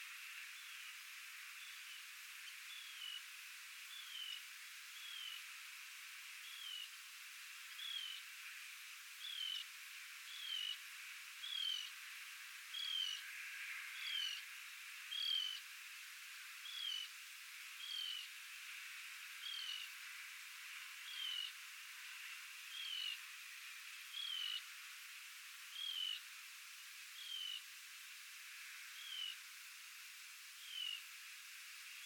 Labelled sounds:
Arctic Tern (Sterna paradisaea)
- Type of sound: nocturnal flight call
- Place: Topsham, Devon, England, United Kingdom
- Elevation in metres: 10
- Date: 2021-08-12 22:05
- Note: High pass filter applied (to remove road noise) and volume increased. Bird pass high overhead moving up the Exe Estuary